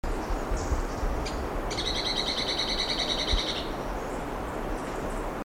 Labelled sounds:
Smoky-brown Woodpecker (Leuconotopicus fumigatus)
- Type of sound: song
- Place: Llushpe, Leimebamba, Amazonas, Peru
- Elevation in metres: 2400
- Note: initially ID'd here as Syndactyla ufosuperciliata